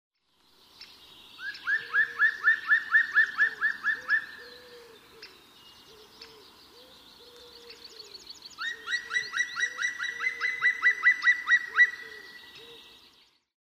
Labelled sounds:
Black Woodpecker (Dryocopus martius)
- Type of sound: call
- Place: Kalmthout, Antwerpen, Vlaanderen, Belgium
- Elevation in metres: 20
- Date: 2021-05-18 06:40
- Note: Calls of 3 birds, in flight